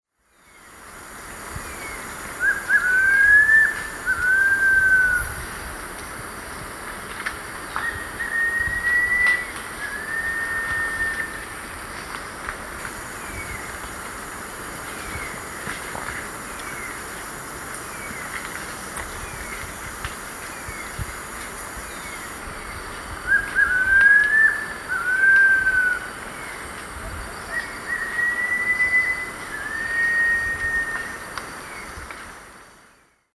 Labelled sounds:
Western Striolated Puffbird (Nystalus obamai)
- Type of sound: duet
- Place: Napo: km 11.6 Narupa-Loreto road, Ecuador
- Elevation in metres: 1200